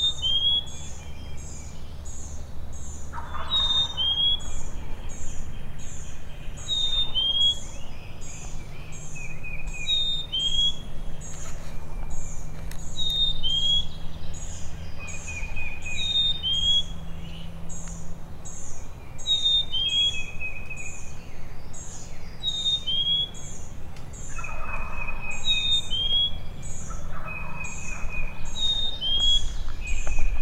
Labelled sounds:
Black-capped Chickadee (Poecile atricapillus)
- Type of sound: song